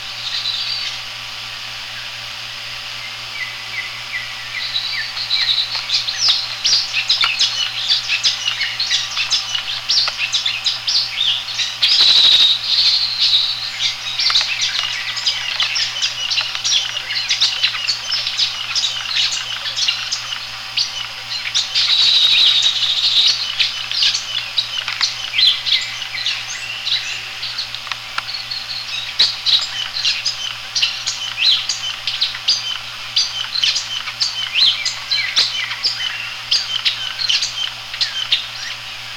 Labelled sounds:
Curve-winged Sabrewing (Pampa curvipennis)
- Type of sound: lekking?